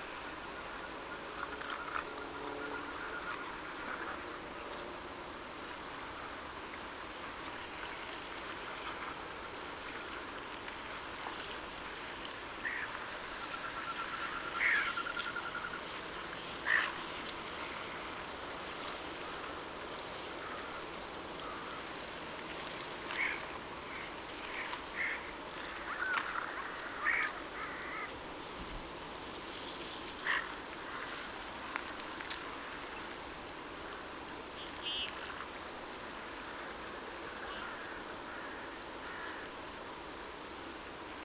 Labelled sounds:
Smew (Mergellus albellus)
- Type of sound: alarm call